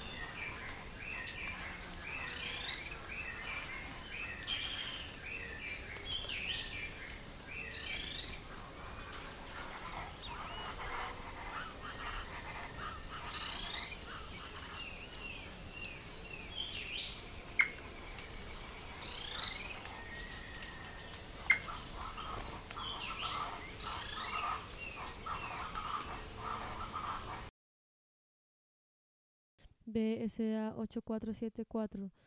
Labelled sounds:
Black-tailed Myiobius (Myiobius atricaudus)